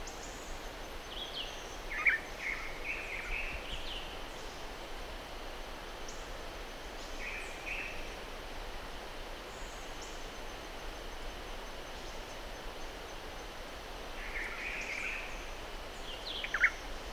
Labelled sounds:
Long-billed Wren (Cantorchilus longirostris)